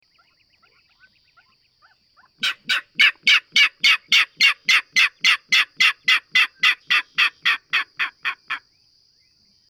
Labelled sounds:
King Rail (Rallus elegans)
- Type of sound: call
- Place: Emeralda Marsh Conservation Area, Lake Co., Florida, United States
- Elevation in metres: 20
- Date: 2012-05-12 08:45
- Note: natural vocalization; grunt calls from a bird at very close range in a dense cattail marsh. Note the quiet lead up calls to the main grunting series